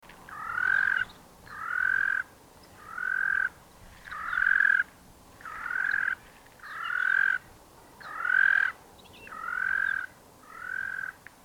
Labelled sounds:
Rock Sandpiper (Calidris ptilocnemis)
- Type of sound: song
- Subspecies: ptilocnemis
- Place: Tolstoi Point, St. Paul Island, Alaska, United States
- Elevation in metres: 20
- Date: 2013-05-27 22:50
- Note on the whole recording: Natural vocalization; song in an extended flight display over dry, hilly tundra. While flying the bird was mostly hovering in place or moving slightly, about 20m above the top of a hill, with very quick, fluttery wingbeats. The more strident-sounding section at 0:34.5 was given as the bird glided a bit before catching itself and hovering in place again